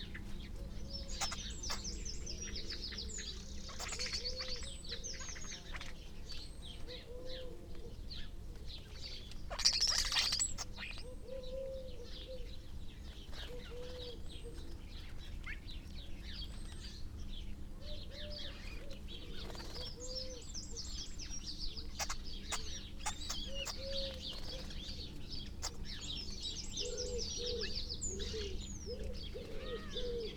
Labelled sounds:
Common Starling (Sturnus vulgaris)